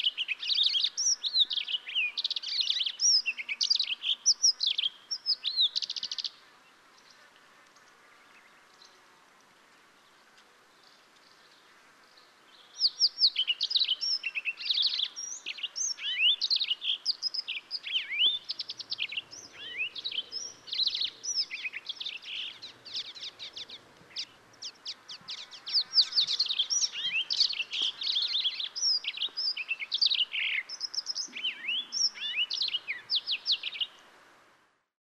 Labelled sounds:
White-throated Canary (Crithagra albogularis)
- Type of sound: song